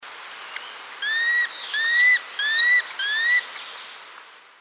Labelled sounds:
Planalto Tyrannulet (Phyllomyias fasciatus)
- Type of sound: song, song a
- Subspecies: fasciatus
- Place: Brazil Cavernas do Peruaçu National Park, Brazil
- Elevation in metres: 750
- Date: 1999-12-21 11:00